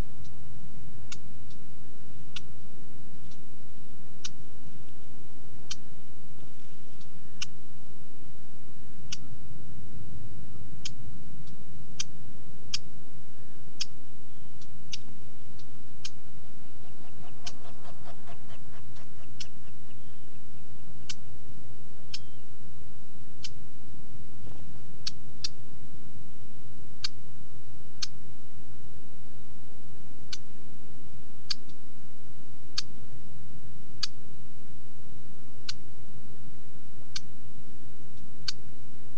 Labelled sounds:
Sedge Warbler (Acrocephalus schoenobaenus)
- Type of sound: call